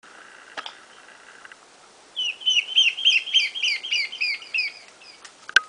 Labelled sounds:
Slender Antbird (Rhopornis ardesiacus)
- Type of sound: song
- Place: Boa Nova, BA - dry forest, Brazil
- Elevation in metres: 700
- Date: 2007-09-07 09:15